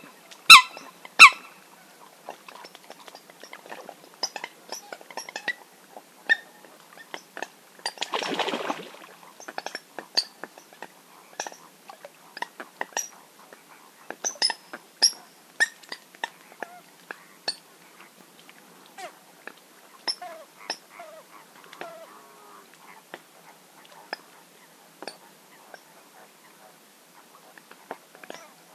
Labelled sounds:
Eurasian Coot (Fulica atra)
- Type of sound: call